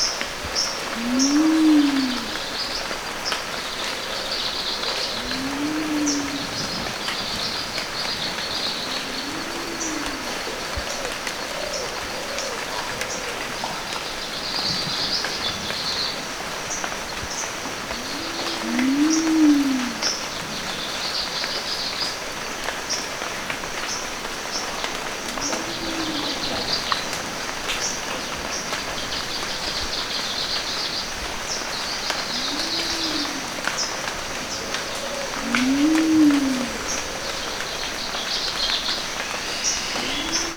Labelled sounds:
Arctic Warbler (Phylloscopus borealis)
- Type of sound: call